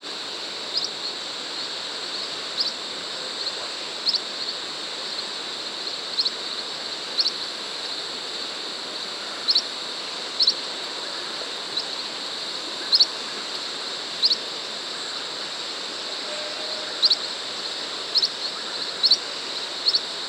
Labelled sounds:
Dusky Munia (Lonchura fuscans)
- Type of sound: call
- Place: Borneo Rainforest Lodge, Danum Valley, Sabah, Borneo, Malaysia
- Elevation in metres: 150
- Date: 2013-12-23 13:42